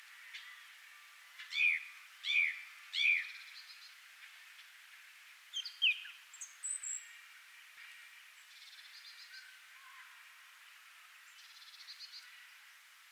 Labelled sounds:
Song Thrush (Turdus philomelos)
- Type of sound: call, song
- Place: Ménagerie du Jardin des plantes, Paris, Île-de-France, France
- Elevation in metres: 30
- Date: 2019-04-03 18:30
- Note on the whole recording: Bird singing from the top of a tree in a public park. Background noises: exotic animal sounds from the very close zoo, joggers Distance: <15m Equipment: Tascam DR05 + Sennheiser ME66 + Rycote Windjammer